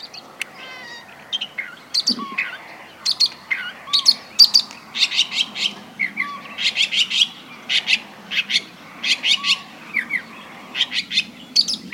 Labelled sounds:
California Thrasher (Toxostoma redivivum)
- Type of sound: song
- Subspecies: redivivum
- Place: Los Padres National Forest, Santa Barbara, California, United States
- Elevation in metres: 1700
- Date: 2017-09-11 08:00